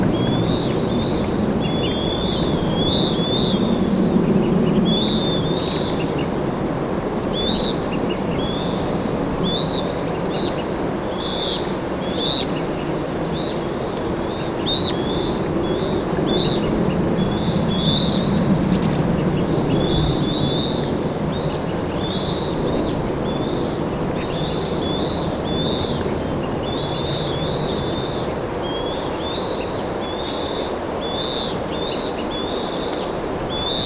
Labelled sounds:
Western Wood Pewee (Contopus sordidulus)
- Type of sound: call
- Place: Lily Spring, San Gabriel Mountains, Los Angeles County, California, United States
- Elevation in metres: 2300
- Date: 2018-07-21 19:51
- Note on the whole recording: Dusk "chorus" of western wood-pewee calls. Recorded on a north-facing slope near some springs and Jeffrey pine, white fir, sugar pine, incense cedar, and montane chaparral. Equipment: Sony PCM-M10 recorder, Sennheiser ME62 microphone, and a Telinga 22 inch parabolic dish. Edits: trimmed and normalized to -3 dB. Recorded in somewhat windy conditions shorly after a jet flew by